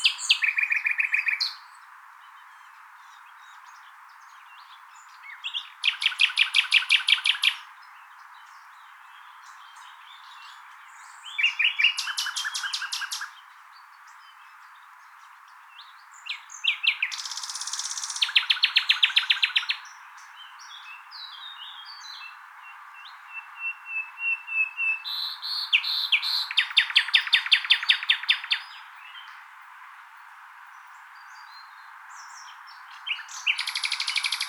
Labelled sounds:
Common Nightingale (Luscinia megarhynchos)
- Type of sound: song